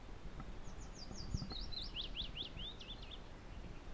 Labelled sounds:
Willow Warbler (Phylloscopus trochilus)
- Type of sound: song
- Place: Steps Hill, United Kingdom
- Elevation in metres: 240
- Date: 2020-05-06 10:00